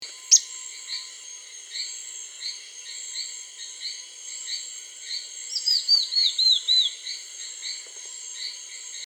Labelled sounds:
Short-billed Leaftosser (Sclerurus rufigularis)
- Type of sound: call, song
- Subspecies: rufigularis
- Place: Brazil Cristalino Jungle Lodge, MT, Brazil
- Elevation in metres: 250
- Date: 2009-09-09 17:40